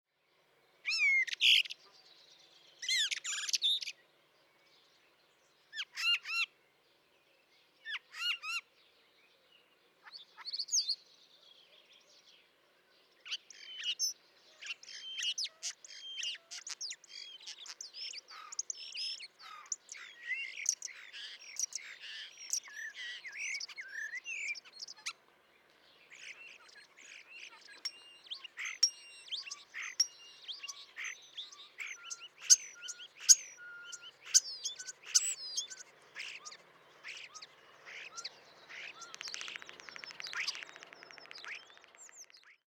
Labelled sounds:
Common Starling (Sturnus vulgaris)
- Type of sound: song
- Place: Bialowieza, Poland
- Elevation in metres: 170
- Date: 2016-05-09 05:06